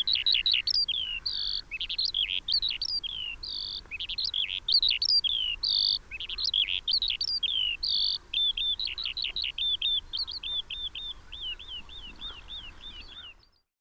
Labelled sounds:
Eurasian Skylark (Alauda arvensis)
- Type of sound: song